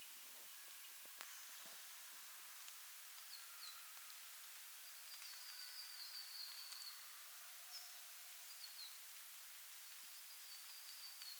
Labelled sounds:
Scarlet Robin (Petroica boodang)
- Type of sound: call, song
- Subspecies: campbelli
- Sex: male
- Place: Donnelly River, Shire of Nannup, Western Australia, Australia
- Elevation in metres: 260
- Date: 2017-07-08 09:00
- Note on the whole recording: Two birds singing. The closest (loudest) bird is a male and the more distant (quieter) reply was also presumed to be a male. Some chip calls at end of recording. Some hiss from rain. Thought to be a different male from XC409230 and XC409233 as in a different territory